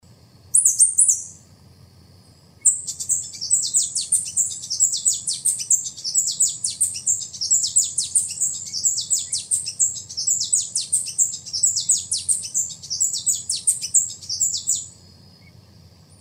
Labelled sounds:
Bicolored Conebill (Conirostrum bicolor)
- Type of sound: song
- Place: Canal de Piaçaguera, Cubatão, São Paulo State, Brazil
- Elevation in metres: 10
- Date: 2013-05-08 09:30